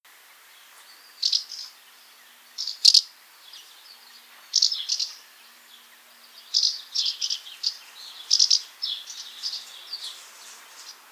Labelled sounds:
Common House Martin (Delichon urbicum)
- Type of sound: song
- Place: Ten Boer, Ten Boer, Groningen, Netherlands
- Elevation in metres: 0
- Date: 2019-06-01 08:53